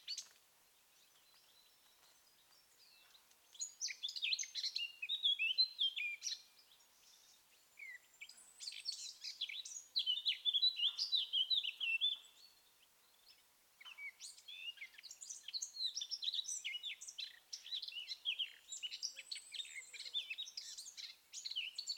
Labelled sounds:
Eurasian Blackcap (Sylvia atricapilla)
- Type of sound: song